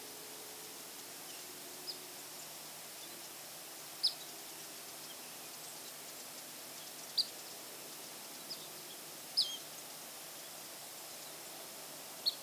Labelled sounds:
Black Phoebe (Sayornis nigricans)
- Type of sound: call